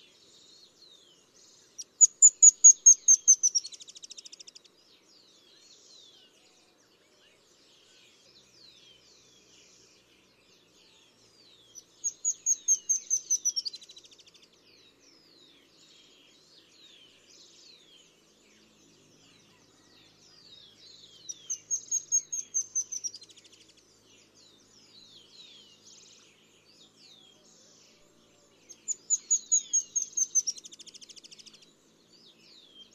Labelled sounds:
Ash-browed Spinetail (Cranioleuca curtata)
- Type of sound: song